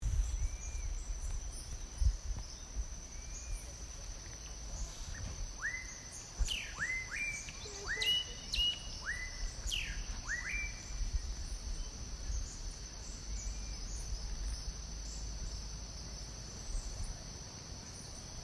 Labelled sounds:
Melodious Blackbird (Dives dives)
- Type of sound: song
- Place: Arenal Observatory Lodge, Fortuna, Costa Rica
- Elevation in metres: 750
- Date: 2016-07-24 16:30